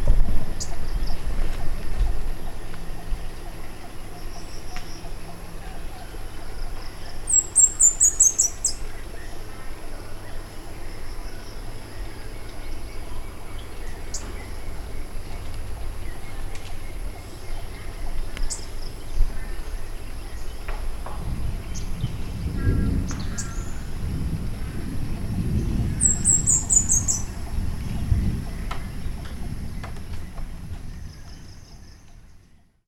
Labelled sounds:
Orange-bellied Flowerpecker (Dicaeum trigonostigma)
- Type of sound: call